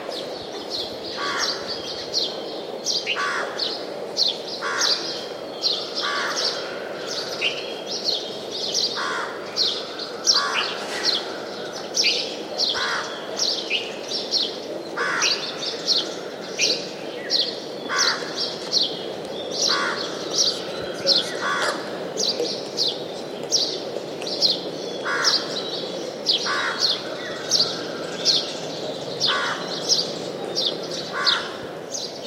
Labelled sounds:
House Sparrow (Passer domesticus)
- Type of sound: song
- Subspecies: indicus
- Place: Kothrud, Pune, Maharashtra, India
- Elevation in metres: 600
- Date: 2011-01-20 06:57